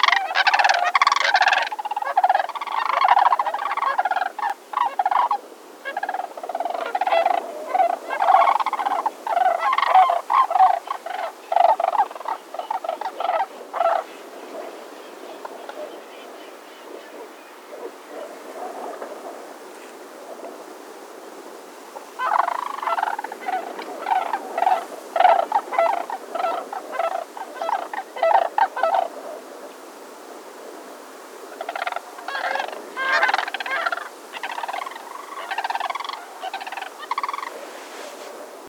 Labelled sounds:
Sandhill Crane (Antigone canadensis)
- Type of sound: call